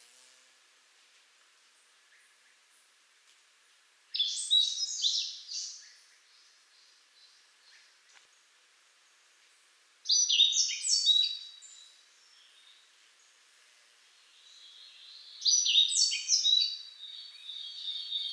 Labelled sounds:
Orange-billed Nightingale-Thrush (Catharus aurantiirostris)
- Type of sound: song